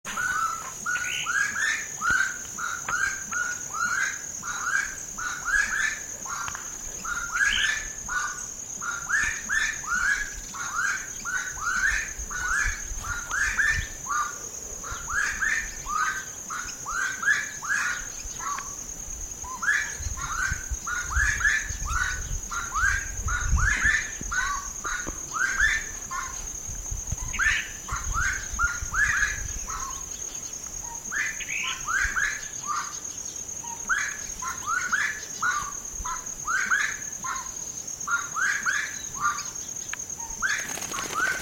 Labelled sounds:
Slaty-breasted Wood Rail (Aramides saracura)
- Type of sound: song
- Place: Viçosa, Minas Gerais, Brazil
- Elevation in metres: 800
- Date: 2011-04-17 09:00